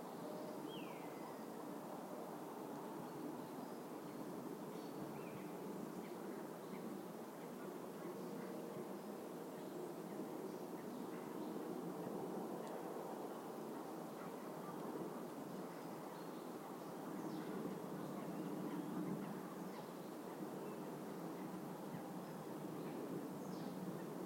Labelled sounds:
Black Woodpecker (Dryocopus martius)
- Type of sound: drumming